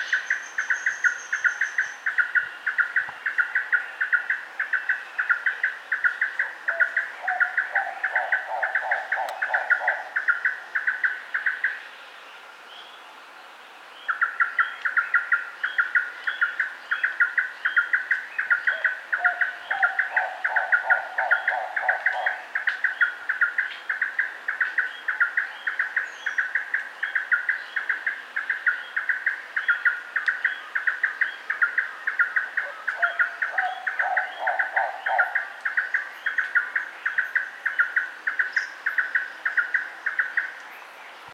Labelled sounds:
Moustached Tinkerbird (Pogoniulus leucomystax)
- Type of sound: song